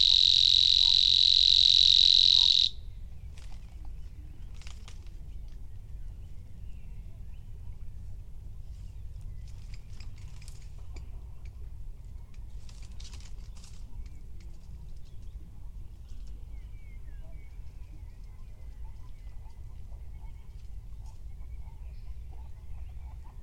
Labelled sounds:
Savi's Warbler (Locustella luscinioides)
- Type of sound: song